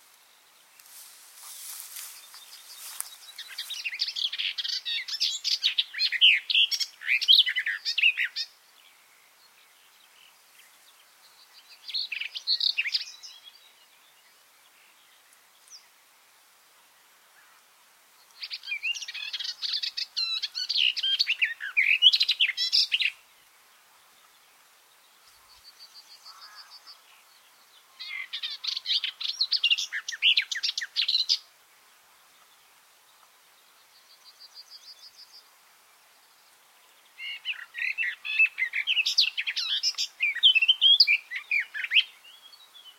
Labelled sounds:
Garden Warbler (Sylvia borin)
- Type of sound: song